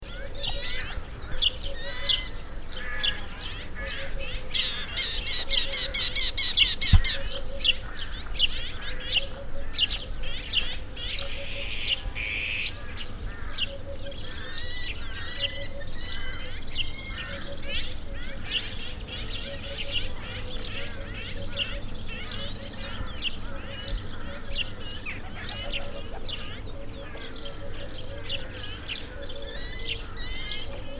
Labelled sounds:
Amur Falcon (Falco amurensis)
- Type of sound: flight call
- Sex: male
- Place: nr Mongolica Hotel, Songino Khairkhan, Ulaanbaatar, Mongolia
- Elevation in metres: 1200
- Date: 2017-05-24 06:34